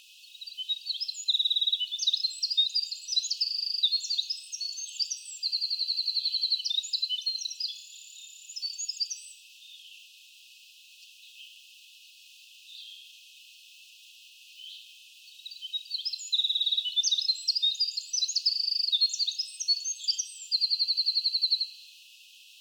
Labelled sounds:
Winter Wren (Troglodytes hiemalis)
- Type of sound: song
- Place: Canada Rivière Éternité, Saguenay, Quebec, Canada
- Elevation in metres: 15
- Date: 2007-05-23 05:38